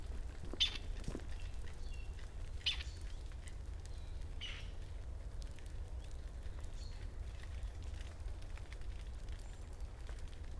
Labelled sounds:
Grey Partridge (Perdix perdix)
- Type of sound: call
- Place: Borough of Harrogate (near South Stainley), North Yorkshire, England, United Kingdom
- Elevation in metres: 80
- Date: 2016-09-15 07:48